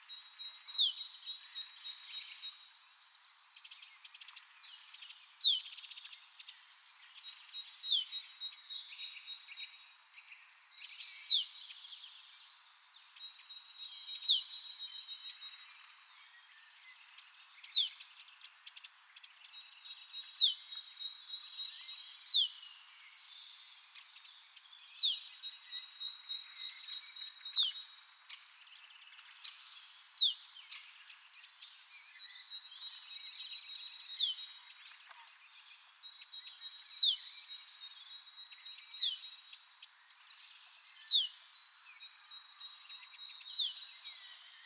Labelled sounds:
Great Tit (Parus major)
- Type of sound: call
- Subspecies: major
- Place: Region Hannover (Deister near Hohenbostel), Niedersachsen, Germany
- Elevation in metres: 180
- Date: 2021-04-20 19:36